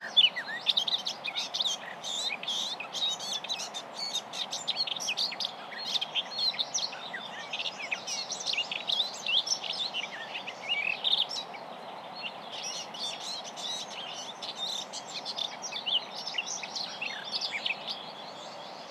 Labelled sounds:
Garden Warbler (Sylvia borin)
- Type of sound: song
- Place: Baggböle, Umeå, Västerbottens län, Sweden
- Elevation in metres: 10
- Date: 2018-05-21 07:30